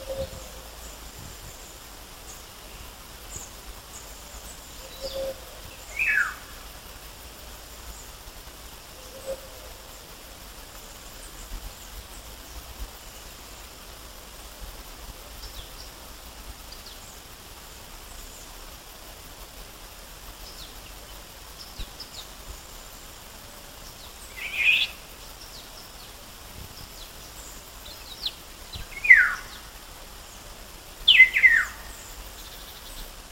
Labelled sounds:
Eurasian Golden Oriole (Oriolus oriolus)